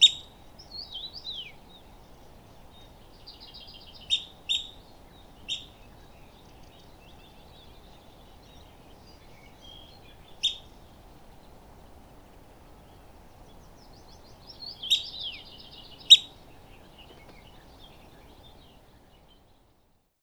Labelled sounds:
Eurasian Oystercatcher (Haematopus ostralegus)